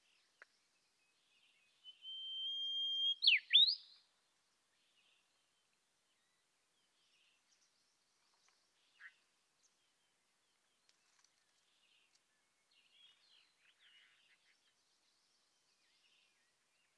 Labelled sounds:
Brown-flanked Bush Warbler (Horornis fortipes)
- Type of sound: song